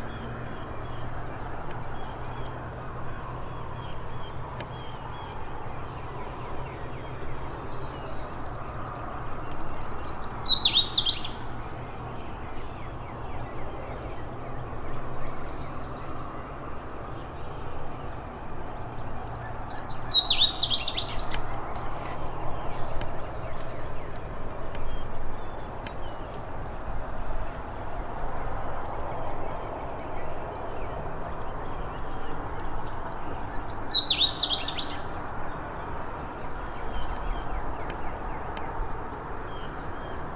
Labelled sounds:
Louisiana Waterthrush (Parkesia motacilla)
- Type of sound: song